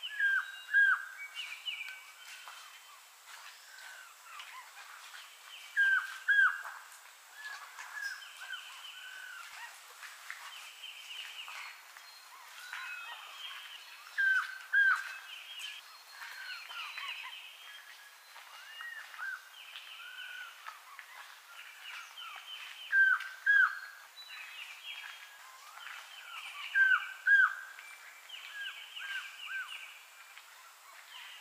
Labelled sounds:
Collared Trogon (Trogon collaris)